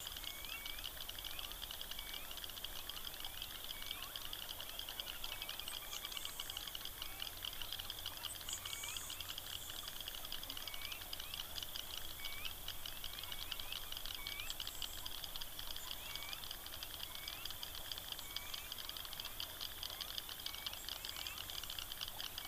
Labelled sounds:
Yellow Rail (Coturnicops noveboracensis)
- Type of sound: call
- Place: Invermay No. 305 (near Invermay), Division No. 9, Saskatchewan, Canada
- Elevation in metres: 550
- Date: 2011-05-22 23:00
- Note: Nocturnal chorus of Yellow Rails (Coturnicops noveboracensis). Birds were not seen and the distance of birds to the recording unit is not known. This was a randomly occurring chorus, no playback was used. Habitat is wet-meadow dominated by Carex and Juncus spp., usually with shallow water maintained into summer. Location is in the central parts of Saskatchewan’s aspen parkland ecoregion